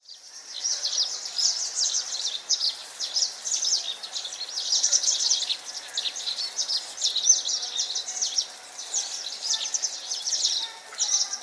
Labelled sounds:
House Sparrow (Passer domesticus)
- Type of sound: call, flock
- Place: Jardim da Avenida Central, Braga, Portugal
- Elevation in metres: 190
- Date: 2021-10-27 18:37